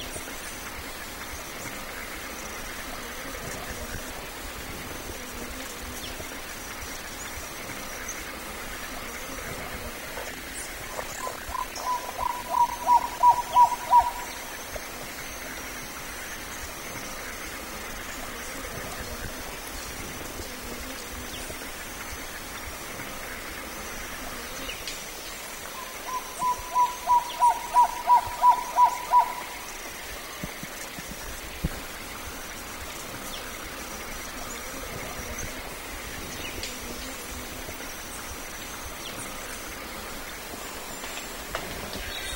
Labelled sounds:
Black-tailed Trogon (Trogon melanurus)
- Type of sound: song